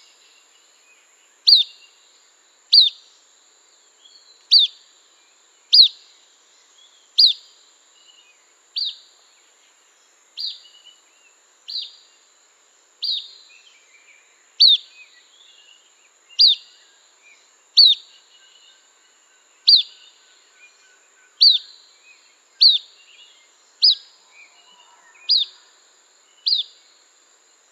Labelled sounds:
Yellow-bellied Flycatcher (Empidonax flaviventris)
- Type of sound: call